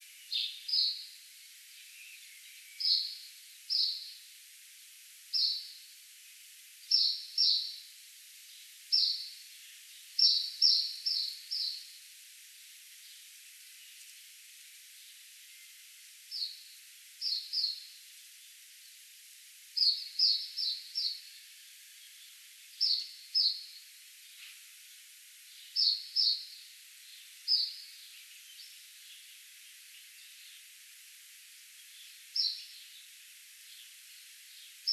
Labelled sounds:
House Sparrow (Passer domesticus)
- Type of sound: song
- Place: Augsburg, Vogelmauer 13, Germany
- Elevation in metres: 480
- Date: 2015-04-16
- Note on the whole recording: of my backhouse to neightbours garden - I am not shure if it is "song or call"?